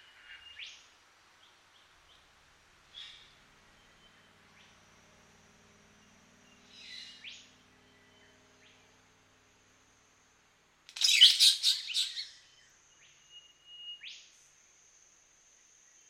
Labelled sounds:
Tooth-billed Bowerbird (Scenopoeetes dentirostris)
- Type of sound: song